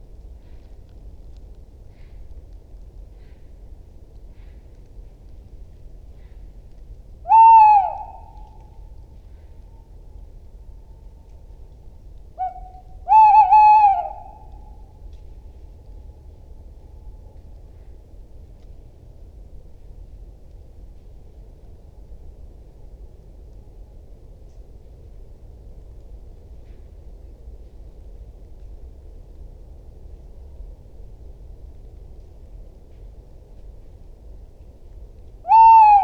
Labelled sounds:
Tawny Owl (Strix aluco)
- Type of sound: song